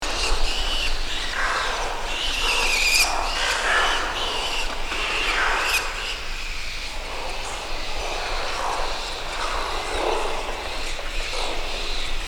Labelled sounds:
Oilbird (Steatornis caripensis)
- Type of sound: begging call
- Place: Cerro Roraima, Bolivar, Venezuela
- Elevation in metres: 2700
- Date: 2008-07-05 14:30
- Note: highest known colony in the world; also unusual in that many nests are in full sunlight